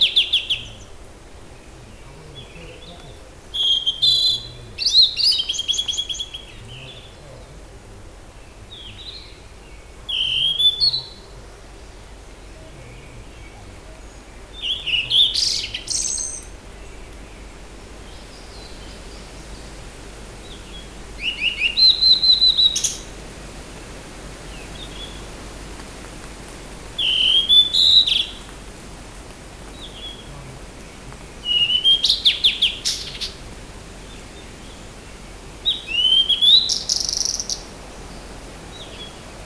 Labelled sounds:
Blue-and-white Flycatcher (Cyanoptila cyanomelana)
- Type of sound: song